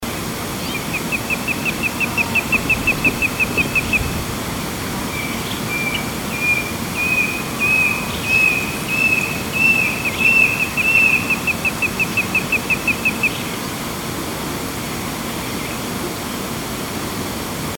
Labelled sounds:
Brushland Tinamou (Nothoprocta cinerascens)
- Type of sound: song
- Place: Santiago del Estero: 3 km SSW Destacamento El Guayacán, PN Copo, Argentina
- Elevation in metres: 178
- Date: 2021-11-13 19:13